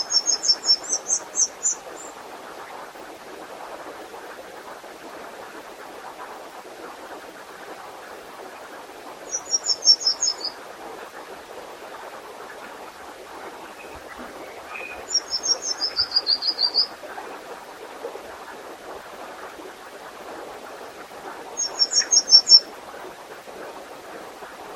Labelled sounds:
Semicollared Flycatcher (Ficedula semitorquata)
- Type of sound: song